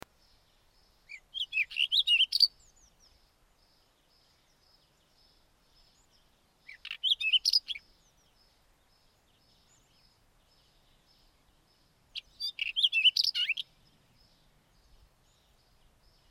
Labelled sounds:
Black Wheatear (Oenanthe leucura)
- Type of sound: song
- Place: Tajo - Salor (near Herreruela), Cáceres, Extremadura, Spain
- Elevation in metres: 200
- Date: 2015-06-05 10:00